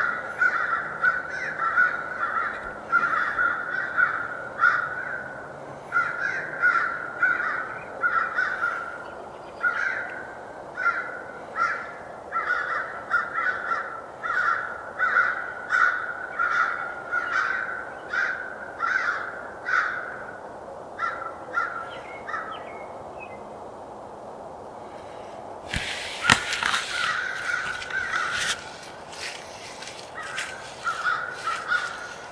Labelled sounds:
American Crow (Corvus brachyrhynchos)
- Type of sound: alarm call